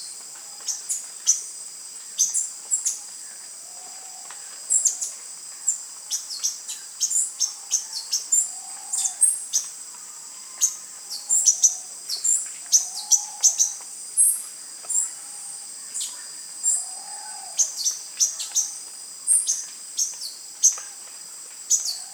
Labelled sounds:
Tawny-crested Tanager (Tachyphonus delatrii)